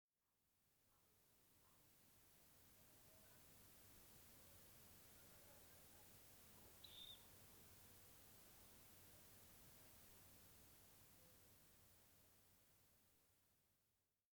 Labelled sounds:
Dunlin (Calidris alpina)
- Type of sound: nocturnal flight call
- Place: Rùm, Highland Council, Scotland, United Kingdom
- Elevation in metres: 10
- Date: 2021-08-28 02:57